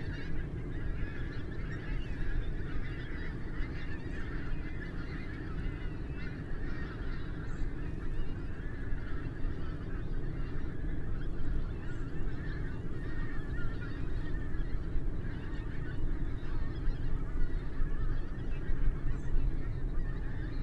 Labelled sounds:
Pink-footed Goose (Anser brachyrhynchus)